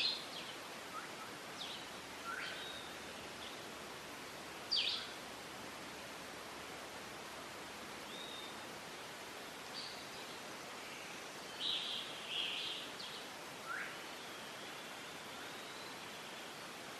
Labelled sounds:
Chivi Vireo (Vireo chivi)
- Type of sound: call